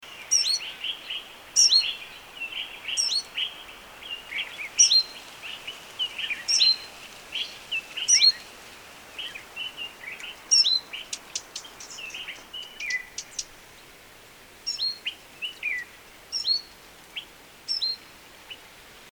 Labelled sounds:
Collared Sunbird (Hedydipna collaris)
- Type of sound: call
- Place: Kamfinsa Area, Copperbelt Province, Zambia
- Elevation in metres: 1200
- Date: 2023-08-06